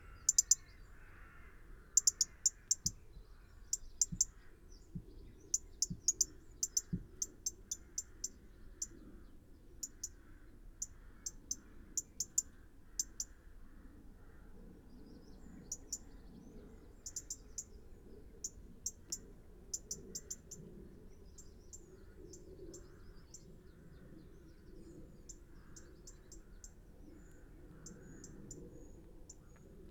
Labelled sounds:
European Robin (Erithacus rubecula)
- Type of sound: call
- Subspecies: melophilus
- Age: adult
- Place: Ryedale District, (near Helperthorpe), North Yorkshire, England, United Kingdom
- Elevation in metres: 80
- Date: 2019-10-19 07:21
- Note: Robin call ... parabolic ... not filtered ... background noise